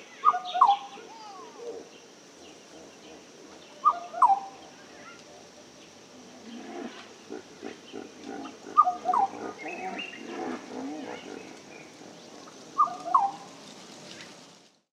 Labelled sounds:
Black-headed Oriole (Oriolus larvatus)
- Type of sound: song